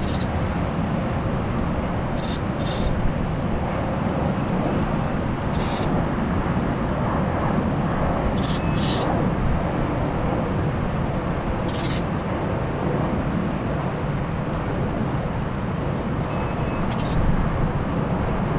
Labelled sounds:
Nauru Reed Warbler (Acrocephalus rehsei)
- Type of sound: song